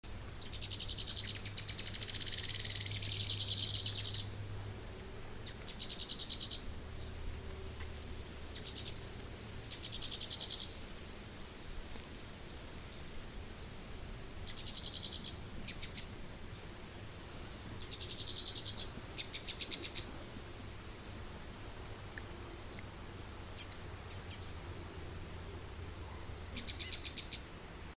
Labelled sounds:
Sharp-billed Treehunter (Heliobletus contaminatus)
- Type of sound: song
- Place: Vila Campina da Alegria, Vargem Bonita - SC, Brazil
- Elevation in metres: 900
- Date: 2009-03-12 06:55